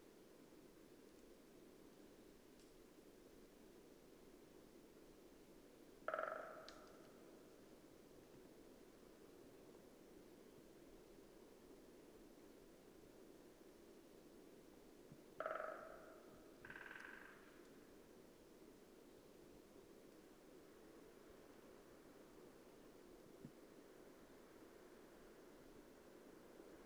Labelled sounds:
Great Spotted Woodpecker (Dendrocopos major)
- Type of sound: drumming